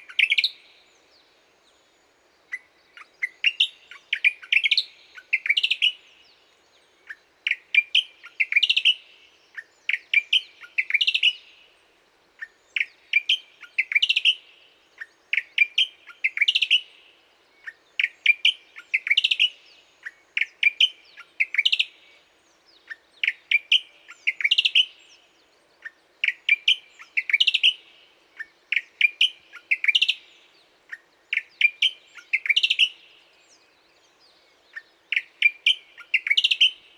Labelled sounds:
Gray's Grasshopper Warbler (Helopsaltes fasciolatus)
- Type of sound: song